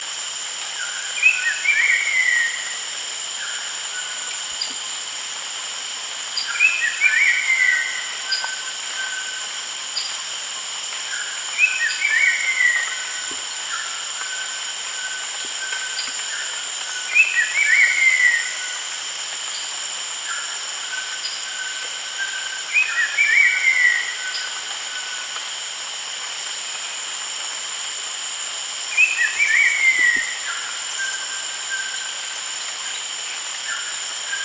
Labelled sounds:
Slate-colored Grosbeak (Saltator grossus)
- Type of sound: song
- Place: 'piste Armontabo', piste de Saut Maripa, Saint-Georges, French Guiana
- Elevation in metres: 90
- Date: 2019-01-26 09:30